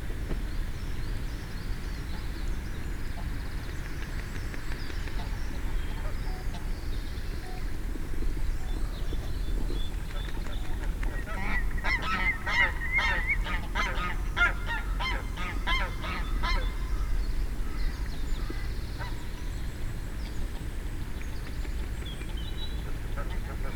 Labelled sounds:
Greylag Goose (Anser anser)
- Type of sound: call